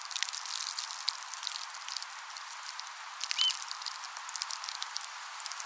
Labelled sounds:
Eurasian Oystercatcher (Haematopus ostralegus)
- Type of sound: nocturnal flight call
- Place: Arrondissement de Vannes (near Sérent), Morbihan, Brittany, France
- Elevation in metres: 60
- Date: 2024-02-28 21:30